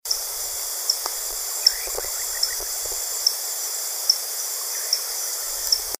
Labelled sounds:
Scissor-tailed Nightjar (Hydropsalis torquata)
- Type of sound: song
- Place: Trairi, Trairi, Ceara, Brazil
- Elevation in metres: 70
- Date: 2013-01-07 18:30
- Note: Lowcut and normalized